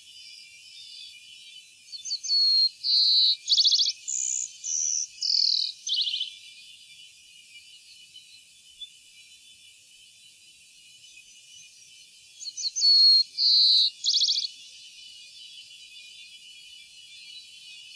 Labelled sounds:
Plumbeous Sierra Finch (Geospizopsis unicolor)
- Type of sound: song